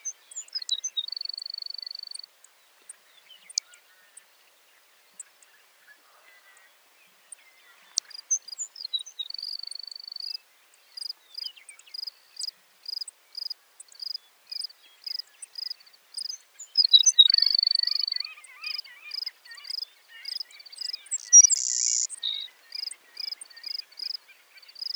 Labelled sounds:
Baird's Sparrow (Centronyx bairdii)
- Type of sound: song